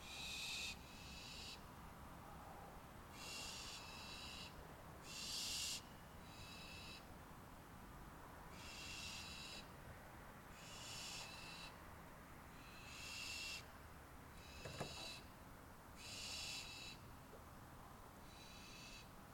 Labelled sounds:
Western Barn Owl (Tyto alba)